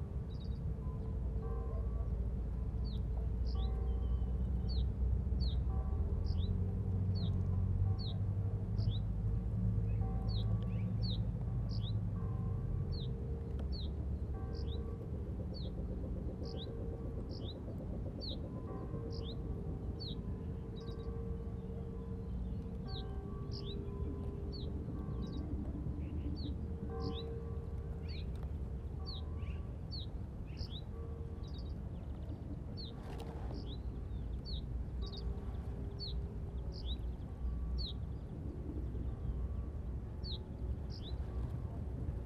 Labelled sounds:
Common Reed Bunting (Emberiza schoeniclus)
- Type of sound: song